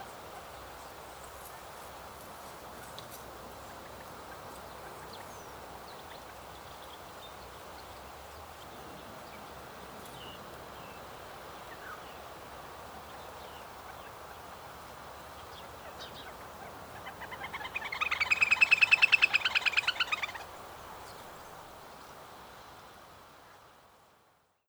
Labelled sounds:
Little Grebe (Tachybaptus ruficollis)
- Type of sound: call